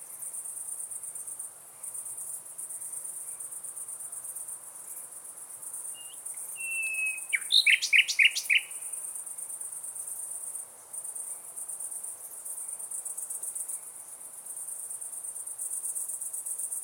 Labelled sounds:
Common Nightingale (Luscinia megarhynchos)
- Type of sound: song